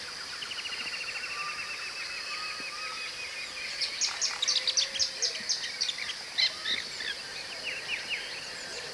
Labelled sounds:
Straight-billed Woodcreeper (Dendroplex picus)
- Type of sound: song
- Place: Puerto Rico, Manuripi, Pando Department, Bolivia
- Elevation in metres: 170
- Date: 2022-09-18 6:29